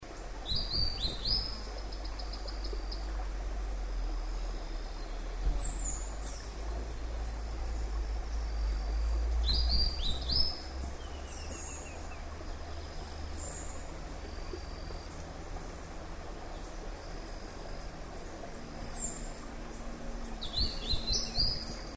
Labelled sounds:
Citrine Canary-flycatcher (Culicicapa helianthea)
- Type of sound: song
- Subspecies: helianthea
- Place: Sulawesi, Lore Lindu, Danau Tambing, Indonesia
- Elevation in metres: 1700
- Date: 2011-08-11 08:30